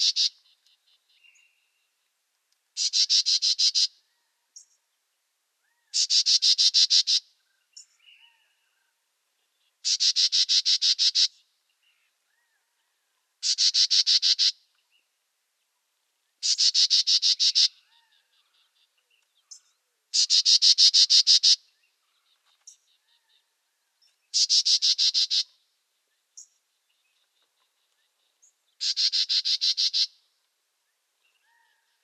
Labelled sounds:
Black-tailed Gnatcatcher (Polioptila melanura)